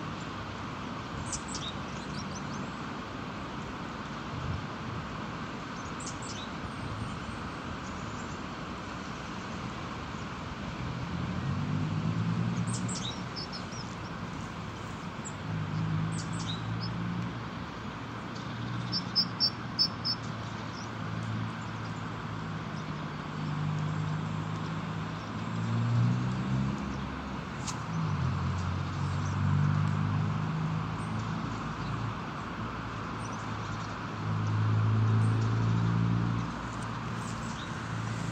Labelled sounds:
Great Tit (Parus major)